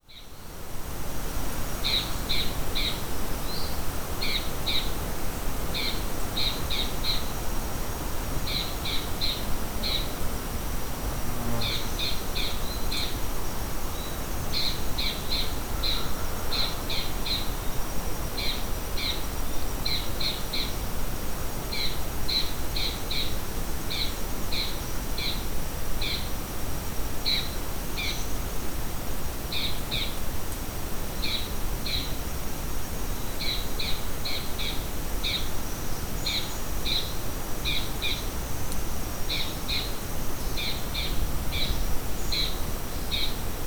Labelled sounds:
Bertoni's Antbird (Drymophila rubricollis)
- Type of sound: call
- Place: PP Cruce Caballero, Misiones, Argentina
- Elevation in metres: 600
- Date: 2017-05-25 17:30